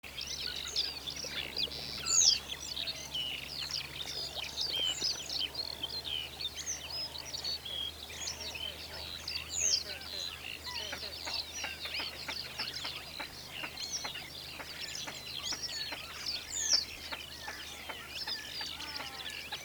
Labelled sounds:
Western Yellow Wagtail (Motacilla flava)
- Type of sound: call, song
- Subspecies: beema
- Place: Abzelilovskiy rayon, Respublika Bashkortostan, Russian Federation
- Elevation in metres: 400
- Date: 2016-05-06 09:00